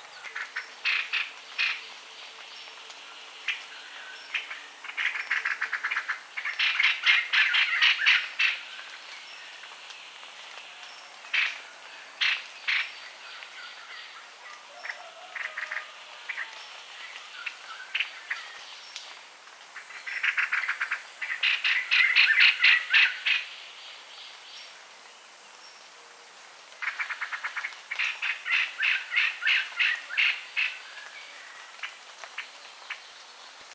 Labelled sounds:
Placid Greenbul (Phyllastrephus placidus)
- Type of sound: song